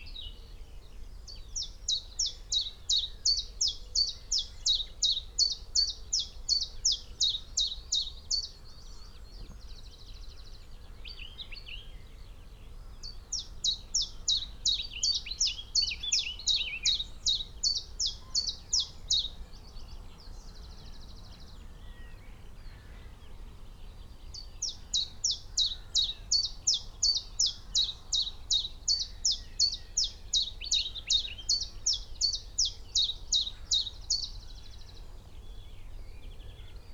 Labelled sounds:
Common Chiffchaff (Phylloscopus collybita)
- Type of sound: song